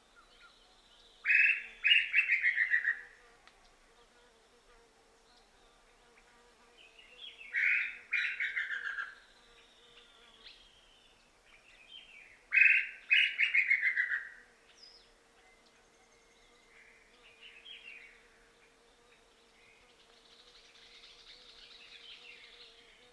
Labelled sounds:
Tataupa Tinamou (Crypturellus tataupa)